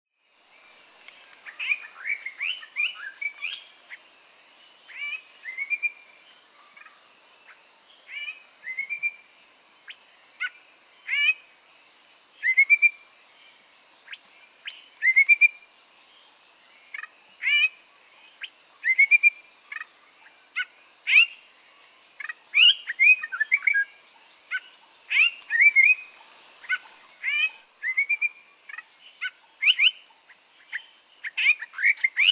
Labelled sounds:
Yellow-browed Bulbul (Acritillas indica)
- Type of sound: song
- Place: Kudawa area, Sri Lanka
- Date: 2016-04-01 6:00